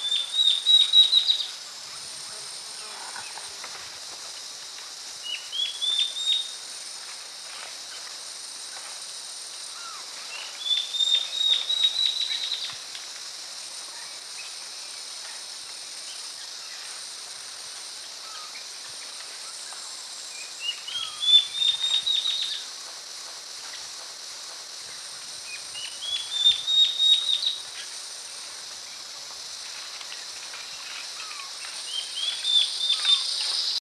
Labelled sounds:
Dot-winged Antwren (Microrhopias quixensis)
- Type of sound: song